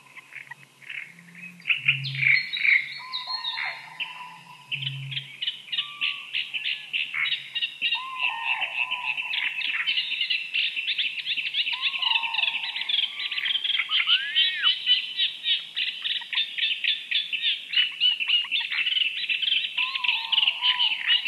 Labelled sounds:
Water Rail (Rallus aquaticus)
- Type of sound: song